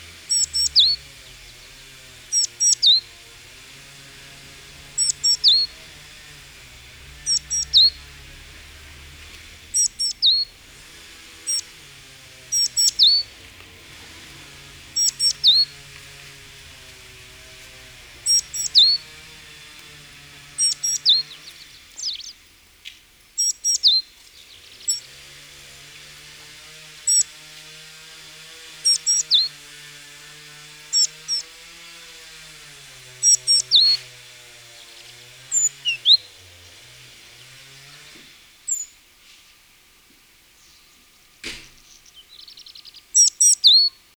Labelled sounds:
Great Tit (Parus major)